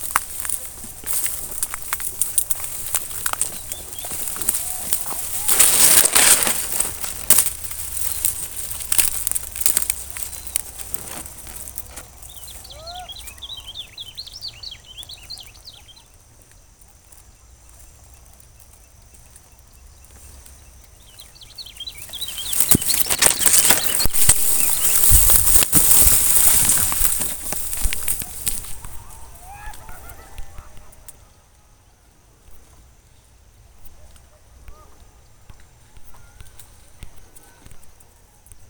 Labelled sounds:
Swamp Grass Babbler (Laticilla cinerascens)
- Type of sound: song